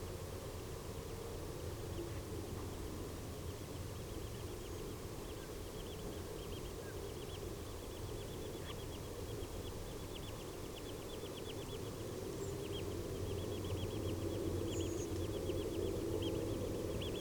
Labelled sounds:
Common Scoter (Melanitta nigra)
- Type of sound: flight call, nocturnal flight call
- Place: Tjele, Viborg Municipality, Central Denmark Region, Denmark
- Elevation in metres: 10
- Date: 2022-10-18 22:30